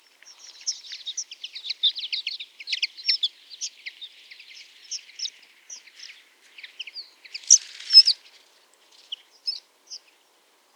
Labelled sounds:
Horned Lark (Eremophila alpestris)
- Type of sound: alarm call, call, flight call
- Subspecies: flava
- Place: Saint-Quentin-en-Tourmont, Somme, Hauts-de-France, France
- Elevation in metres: 10
- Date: 2018-12-27 13:00